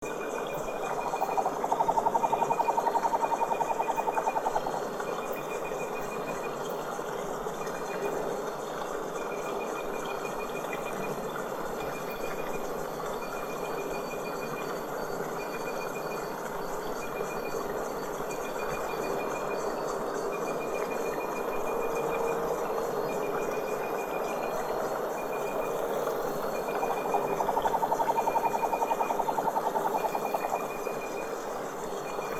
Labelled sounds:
Long-tufted Screech Owl (Megascops sanctaecatarinae)
- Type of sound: song
- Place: Monte Alegre, Telêmaco Borba, Paraná, Brazil
- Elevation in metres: 850
- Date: 2015-03-06 04:30
- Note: FCF01385 - Fonoteca Casa da Floresta